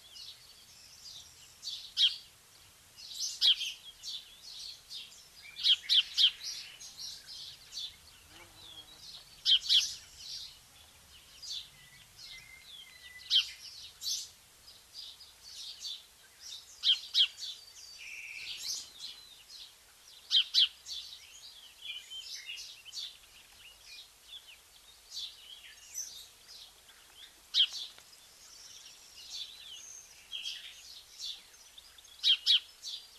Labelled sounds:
House Sparrow (Passer domesticus)